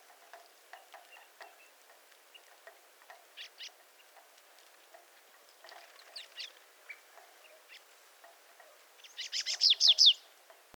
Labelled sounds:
Drab Seedeater (Sporophila simplex)
- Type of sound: song